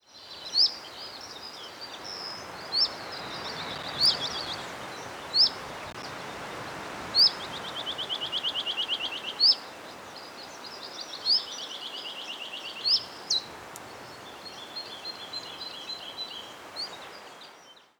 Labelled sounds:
Common Chiffchaff (Phylloscopus collybita)
- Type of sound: call
- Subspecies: collybita
- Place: Lavigerie, Cantal, Auvergne-Rhône-Alpes, France
- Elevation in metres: 1300
- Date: 2017-05-24 08:45
- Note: Same bird as XC391801, XC391802 and XC391804. High-pass filtered (1500Hz, 6dB)